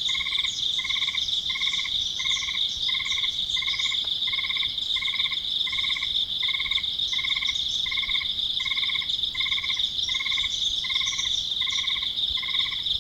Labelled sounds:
Tatama Tapaculo (Scytalopus alvarezlopezi)
- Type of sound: song